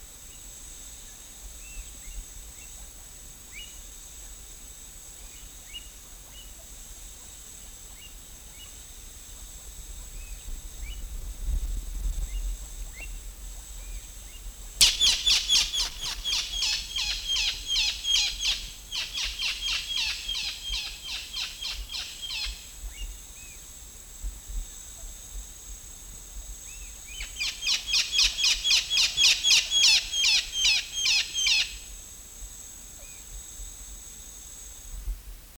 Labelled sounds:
Red-fan Parrot (Deroptyus accipitrinus)
- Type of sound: call